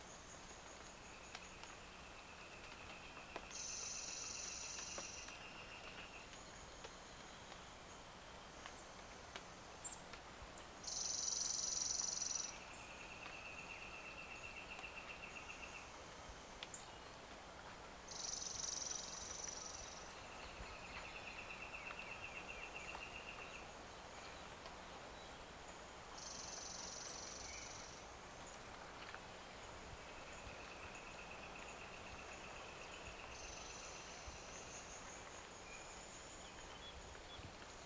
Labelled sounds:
Narino Tapaculo (Scytalopus vicinior)
- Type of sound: call
- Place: Reserva Natural Cerro El Ingles, Valle del Cauca, Colombia
- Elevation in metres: 2100
- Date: 2011-03-11 06:10
- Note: Ref: OHM070A 0837. Borde de bosque, camino del Cerro del Ingles hacia la Florida. 100m del Mic. Vocalización Natural